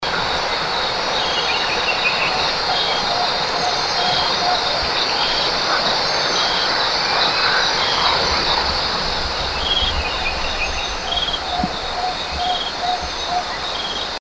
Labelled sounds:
Rainforest Scops Owl (Otus rutilus)
- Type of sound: song
- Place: Mananara Lodge, Anjozorobe, Madagascar
- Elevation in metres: 1300
- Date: 2013-12-15 04:30